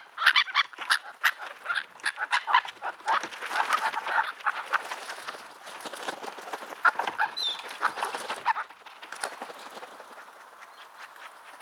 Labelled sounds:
Black-headed Gull (Chroicocephalus ridibundus)
- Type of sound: call